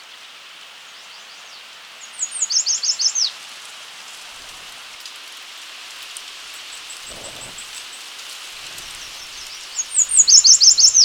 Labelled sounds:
American Yellow Warbler (Setophaga aestiva)
- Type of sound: song